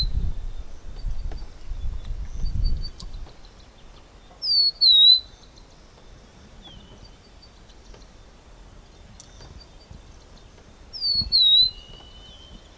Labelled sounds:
Rufous-naped Lark (Mirafra africana)
- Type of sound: call